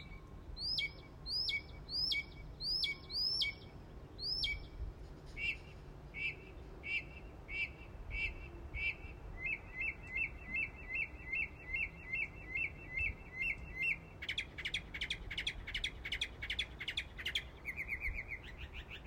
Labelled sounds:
Northern Mockingbird (Mimus polyglottos)